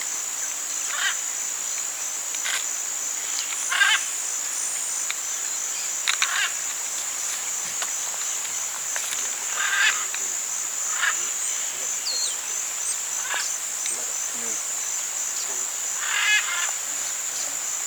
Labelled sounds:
Blue-and-yellow Macaw (Ara ararauna)
- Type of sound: call
- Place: Sani lodge, Napo, Ecuador
- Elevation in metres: 220
- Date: 2012-04-01 07:51